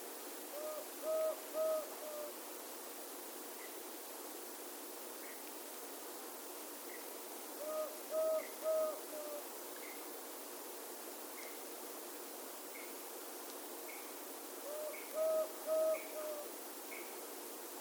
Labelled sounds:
Bare-shanked Screech Owl (Megascops clarkii)
- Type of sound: song